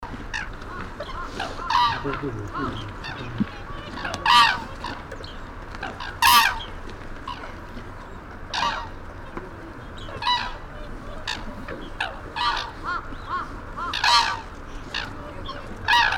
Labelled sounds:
Red-crowned Crane (Grus japonensis)
- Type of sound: call
- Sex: female, male
- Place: Kushiro, Japan
- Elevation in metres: 40
- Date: 2008-02-25 14:20
- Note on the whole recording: Sound atmosphere at the Akan International Crane Centre ... adults and juveniles ... the youngsters making the whistling sound ... lots of background noise ... parabolic reflector